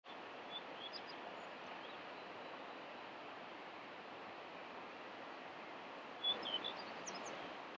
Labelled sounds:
Common Redstart (Phoenicurus phoenicurus)
- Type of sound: song
- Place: Rossa, Moesa, Graubünden, Switzerland
- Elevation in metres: 1000
- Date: 2017-06-02 13:30